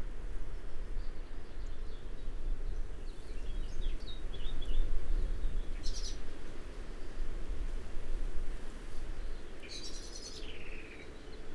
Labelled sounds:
Willow Warbler (Phylloscopus trochilus)
- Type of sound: song